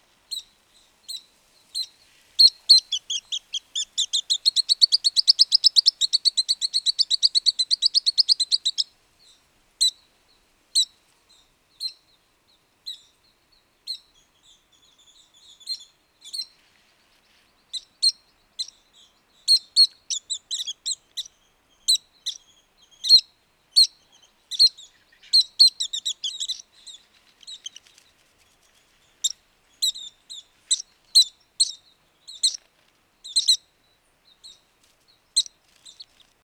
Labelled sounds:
Orange-banded Flycatcher (Nephelomyias lintoni)